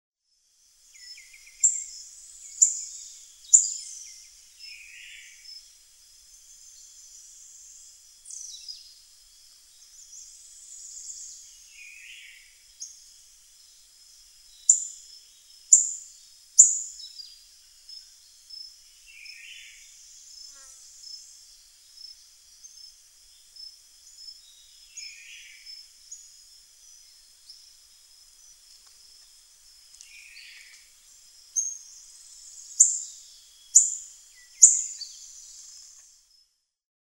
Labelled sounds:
Yellow-olive Flatbill (Tolmomyias sulphurescens)
- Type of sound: song
- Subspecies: exortivus
- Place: Sabana de Piedra - Santa Maria road, Monagas, Venezuela
- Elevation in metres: 800
- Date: 2003-08-01 07:30
- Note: ID certainty 100%. (Archiv. tape 174 side B track 18 seq. A)